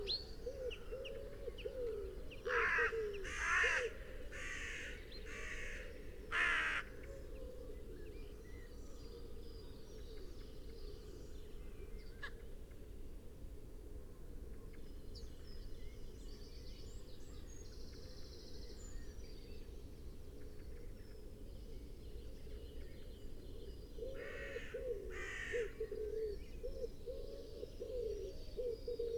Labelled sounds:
Carrion Crow (Corvus corone)
- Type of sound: call
- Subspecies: corone
- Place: Ryedale District, (near Helperthorpe), North Yorkshire, England, United Kingdom
- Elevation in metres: 80
- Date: 2019-03-26 05:37